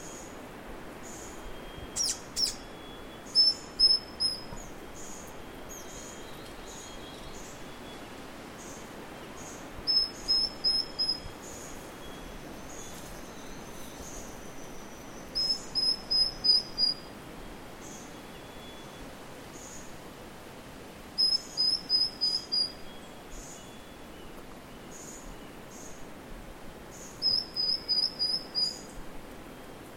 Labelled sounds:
Rufous-tailed Antbird (Drymophila genei)
- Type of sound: call